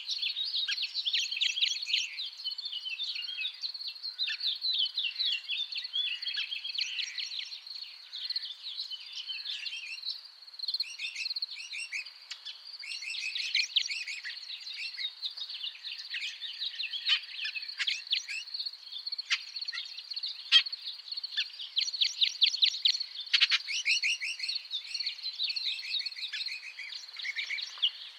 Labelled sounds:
Bullock's Oriole (Icterus bullockii)